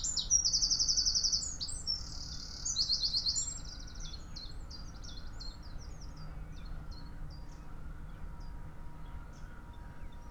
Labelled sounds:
Eurasian Wren (Troglodytes troglodytes)
- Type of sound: song